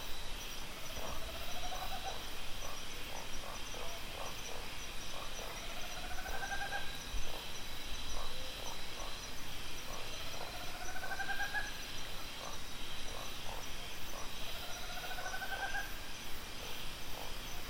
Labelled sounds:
Tropical Screech Owl (Megascops choliba)
- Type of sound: song
- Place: Rio Bonito de Baixo - Nova Friburgo - RJ, Brazil
- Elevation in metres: 850
- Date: 2016-09-15 18:30